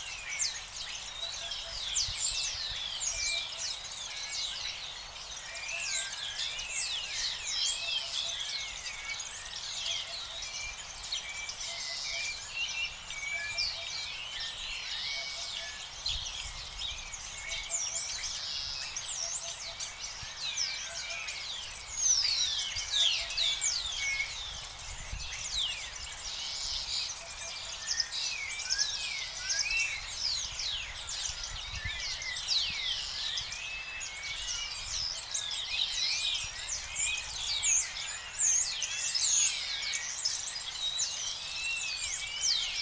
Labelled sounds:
Spotless Starling (Sturnus unicolor)